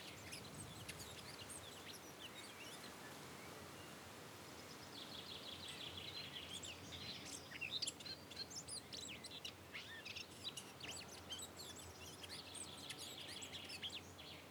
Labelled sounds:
Eurasian Blackcap (Sylvia atricapilla)